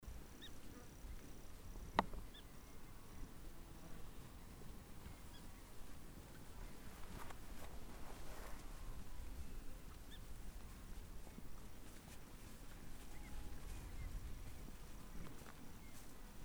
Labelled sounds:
Buff-breasted Sandpiper (Calidris subruficollis)
- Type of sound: call
- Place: Estancia Virocay, Virasoro, Corrientes, Argentina
- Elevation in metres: 100
- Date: 2011-11-23
- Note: In migration flight